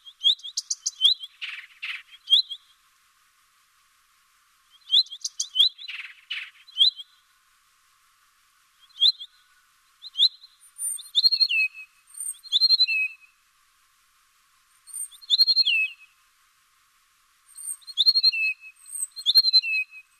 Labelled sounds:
Blyth's Reed Warbler (Acrocephalus dumetorum)
- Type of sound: song